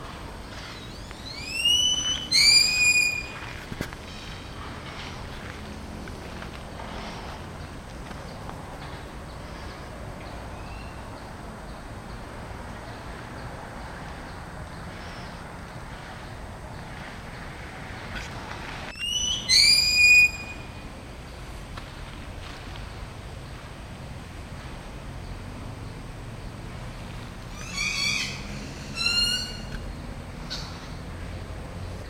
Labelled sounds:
Great-tailed Grackle (Quiscalus mexicanus)
- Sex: male
- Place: Campus UNAH-VS, San Pedro Sula, Cortés, Honduras
- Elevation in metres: 110
- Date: 2013-11-09 17:10
- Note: Dos machos en el campus de la UNAH-VS, primero un macho adulto hace el llamado y posteriormente un segundo macho le responde